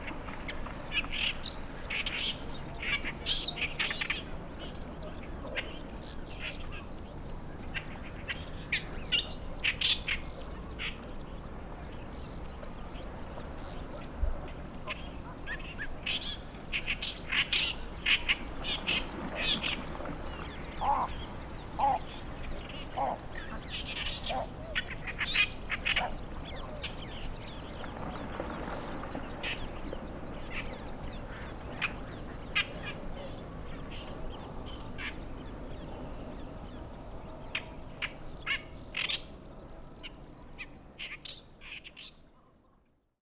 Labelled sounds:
Clamorous Reed Warbler (Acrocephalus stentoreus)